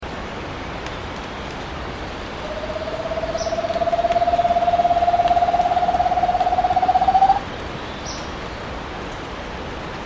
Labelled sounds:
Giant Antpitta (Grallaria gigantea)
- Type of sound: song
- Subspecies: hylodroma
- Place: Paz de las Aves, Pichincha, Ecuador
- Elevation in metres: 1850
- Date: 2008-01-10 6:20
- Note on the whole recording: This one is known as Maria!